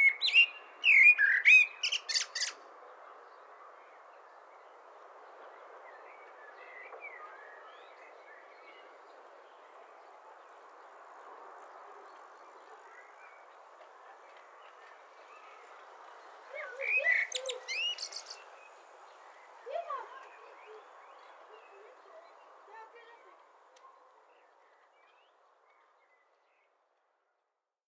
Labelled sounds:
Common Blackbird (Turdus merula)
- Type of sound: song